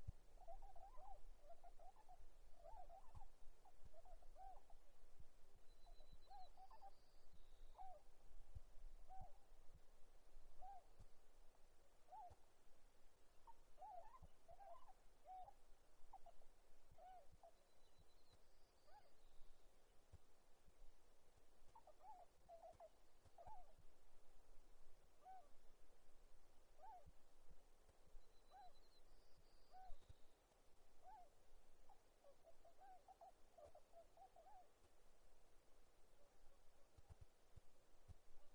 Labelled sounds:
Tundra Swan (Cygnus columbianus)
- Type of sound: call